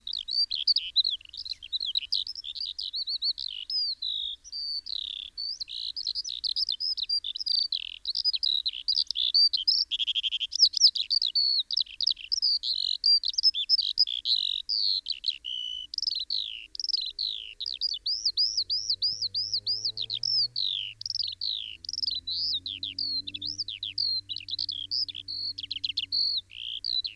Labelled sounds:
Eurasian Skylark (Alauda arvensis)
- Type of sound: song
- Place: Avanton, Vienne, Nouvelle-Aquitaine, France
- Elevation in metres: 130
- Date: 2018-05-02 11:51
- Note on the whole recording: Tascam DR05 - Wildtronics parabole. Audacity AUFilter - Normalized -10dB